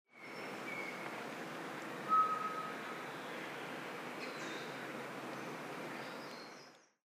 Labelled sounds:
Grey Tinamou (Tinamus tao)
- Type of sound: song
- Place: Sinop, Mato Grosso, Brazil
- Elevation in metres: 360
- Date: 2016-08-01 09:00